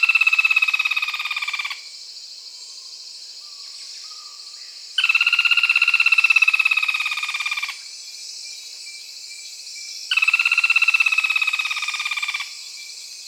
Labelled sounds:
Olive-backed Foliage-gleaner (Automolus infuscatus)
- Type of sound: song